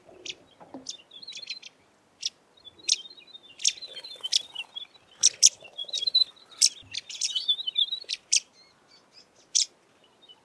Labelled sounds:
African Pipit (Anthus cinnamomeus)
- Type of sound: call, aggression call
- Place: Aberdeen Plain (near Noagashoogte), Western District, Eastern Cape, South Africa
- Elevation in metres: 500
- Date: 2022-05-08 11:00